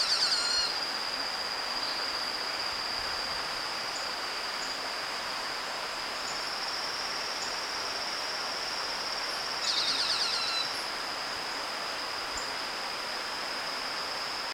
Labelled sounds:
Boat-billed Flycatcher (Megarynchus pitangua)
- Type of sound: daytime call